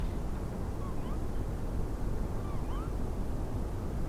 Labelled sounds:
Northern Lapwing (Vanellus vanellus)
- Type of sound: nocturnal flight call
- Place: Fléron, Liège, Wallonie, Belgium
- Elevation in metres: 200
- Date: 2022-03-04 03:41